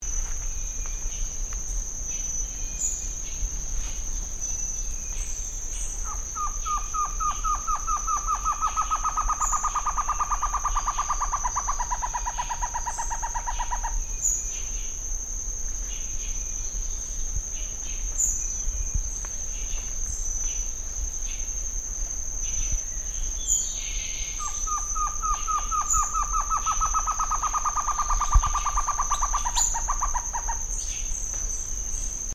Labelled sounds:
White-tailed Trogon (Trogon chionurus)
- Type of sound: song
- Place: Rio Silanche, Pedro Vicente Maldonado, Pichincha, Ecuador
- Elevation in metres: 400
- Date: 2009-03-20 09:00